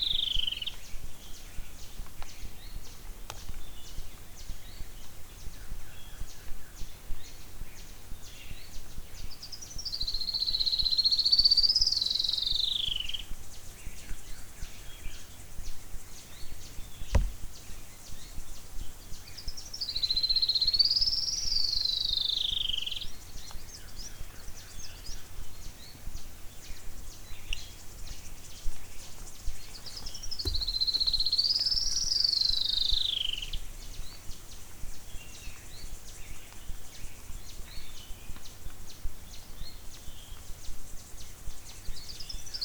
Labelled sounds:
Pale-legged Warbler (Myiothlypis signata)
- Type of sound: song